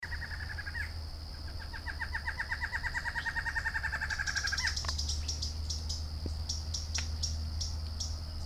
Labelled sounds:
Barred Antshrike (Thamnophilus doliatus)
- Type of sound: song
- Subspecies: intermedius
- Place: El Tizatillo, near Tegucigalpa, Honduras
- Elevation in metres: 1300
- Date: 2015-10-10 07:00